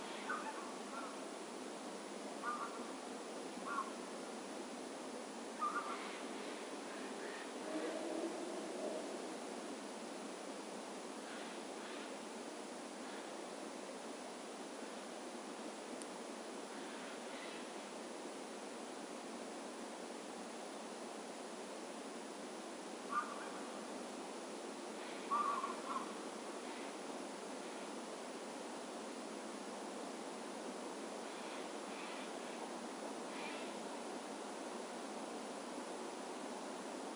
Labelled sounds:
Eurasian Jay (Garrulus glandarius)
- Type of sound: alarm call